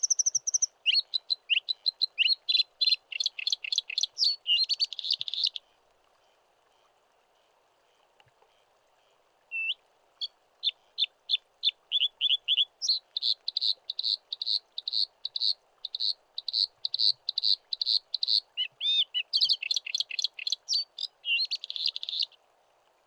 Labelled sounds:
Bluethroat (Luscinia svecica)
- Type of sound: song